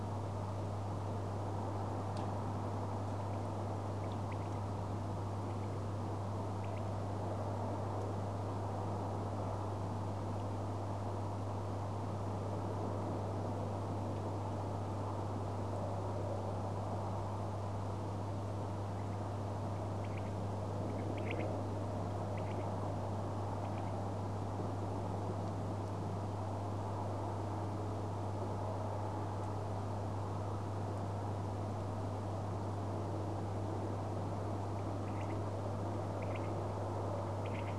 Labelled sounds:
Common Quail (Coturnix coturnix)
- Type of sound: duet, nocturnal flight call
- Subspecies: coturnix
- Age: adult
- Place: Stratford-on-Avon District (near Earlswood), Warwickshire, England, United Kingdom
- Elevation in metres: 140
- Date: 2023-06-11 03:19
- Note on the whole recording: +5 gain added to this recording of migrant Quail flying over a suburban garden sited between two canal feeder reservoirs. In my experience Quail usually travel in pairs at this time and I believe there to be a duet within this recording of one bird calling against a second bird giving a song like nocturnal flight call